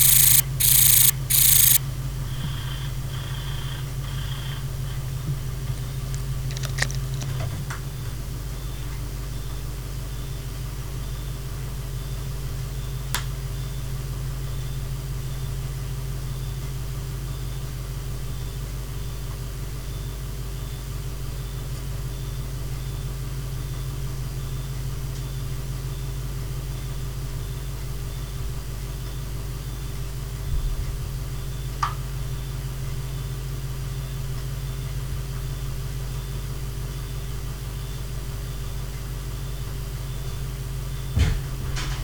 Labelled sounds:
Gavrogo Bush-cricket (Rhacocleis crypta)
- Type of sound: calling song